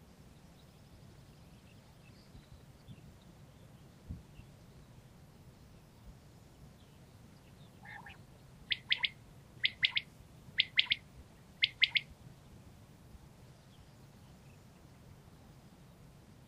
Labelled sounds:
Common Quail (Coturnix coturnix)
- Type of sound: song